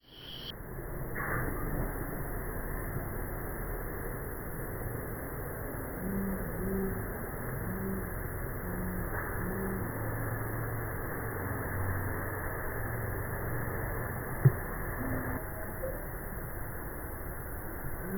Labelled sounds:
Brown Fish Owl (Ketupa zeylonensis)
- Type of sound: call
- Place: Meppayur, Kozhikode, Kerala, India
- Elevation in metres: 30
- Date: 2020-01-14 18:00